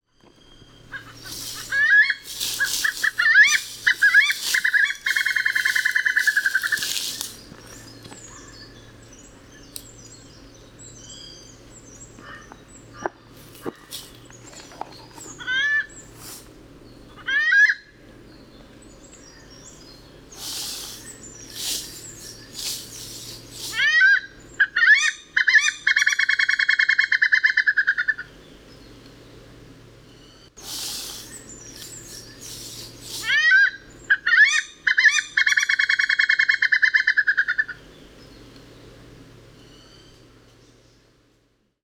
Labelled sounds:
Malabar Grey Hornbill (Ocyceros griseus)
- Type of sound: call
- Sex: male
- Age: adult
- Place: Aralam Wildlife Sanctuary, India
- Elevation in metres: 100
- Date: 2023-03-12 10:30